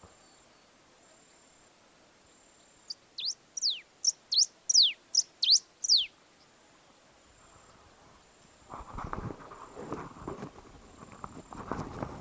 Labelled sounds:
Black-and-rufous Warbling Finch (Poospiza nigrorufa)
- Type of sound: song